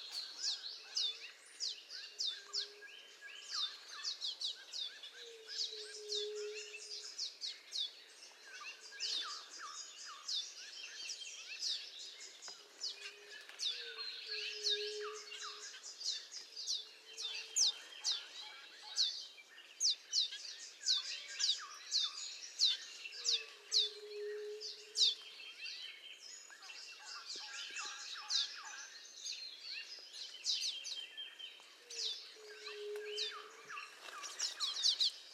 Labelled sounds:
Black-headed Siskin (Spinus notatus)
- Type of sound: call